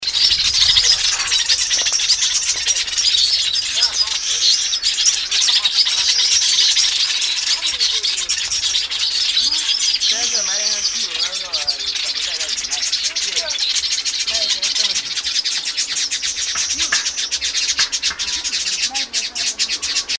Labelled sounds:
Village Weaver (Ploceus cucullatus)
- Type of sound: call
- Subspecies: cucullatus
- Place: Lac Ossa Wildlife Reserve, Cameroon
- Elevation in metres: 0
- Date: 2012-03-25
- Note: Very noisy collection of birds around a colony near the river